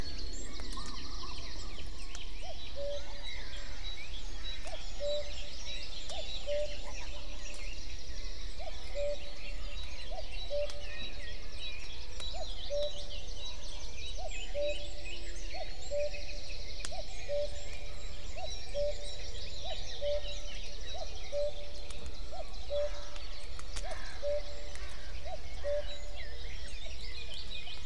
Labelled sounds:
Common Cuckoo (Cuculus canorus)
- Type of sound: call, song
- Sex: male
- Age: adult
- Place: Bishops Wood, near Chipnall, Shropshire/Staffordshire, England, United Kingdom
- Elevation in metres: 140
- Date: 2021-05-13 05:00
- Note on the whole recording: Male song and calls